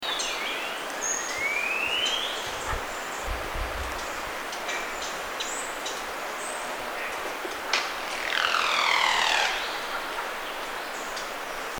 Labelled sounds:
Highland Guan (Penelopina nigra)
- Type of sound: song
- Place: trail below Quetzal camp (2), Chiapas, Mexico
- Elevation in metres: 1600
- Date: 2015-03-15 08:33